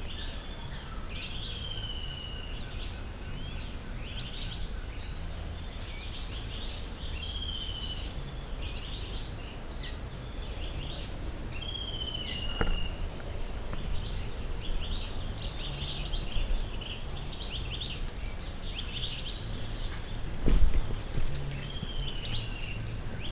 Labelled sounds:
Sooty-headed Tyrannulet (Phyllomyias griseiceps)
- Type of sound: song